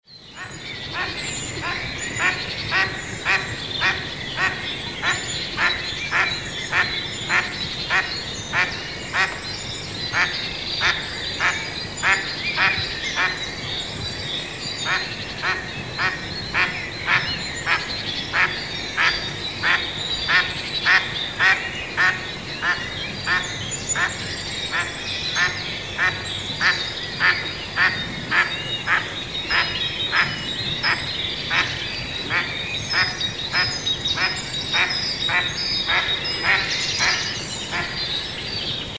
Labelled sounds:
Mallard (Anas platyrhynchos)
- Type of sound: alarm from water
- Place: Dyrehaven, Denmark
- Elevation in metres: 25
- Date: 1983-04-17
- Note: Tape ref. B_146-154